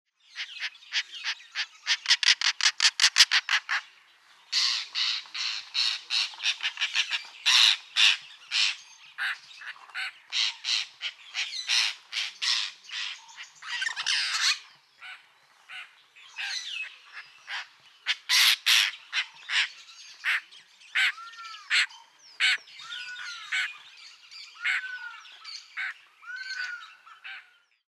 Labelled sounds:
Lilac-breasted Roller (Coracias caudatus)
- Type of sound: call
- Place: Tarangire National Park, Manyara, Tanzania
- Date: 2019-10-29 08:15